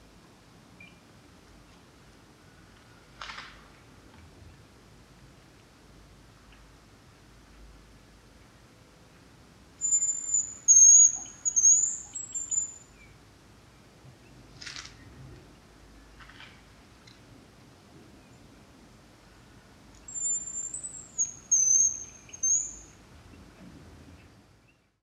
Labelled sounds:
Hazel Grouse (Tetrastes bonasia)
- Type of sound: song